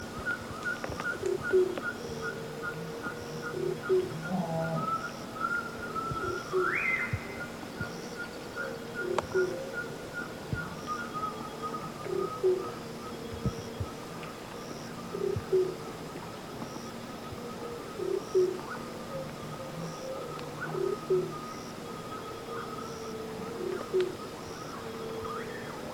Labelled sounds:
Nacunda Nighthawk (Chordeiles nacunda)
- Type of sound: song
- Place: Pantanal, Pixaim area, Mato Grosso, Brazil
- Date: 2005-07-31 05:45
- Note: ID certainty 100%. (Archiv. tape 378 side B track 10 seq. A)